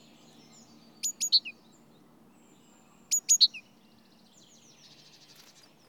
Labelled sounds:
Great Tit (Parus major)
- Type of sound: song
- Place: Fullerö naturreservat, Västerås, Sweden
- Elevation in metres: 20
- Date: 2015-04-11 08:28
- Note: Song from a bird moving in a low tree